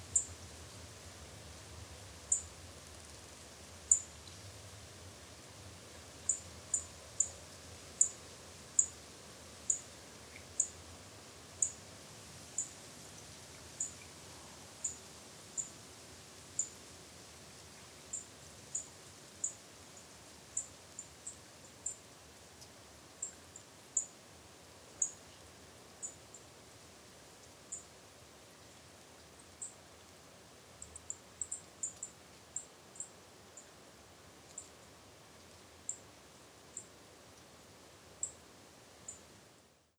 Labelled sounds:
Rustic Bunting (Emberiza rustica)
- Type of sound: call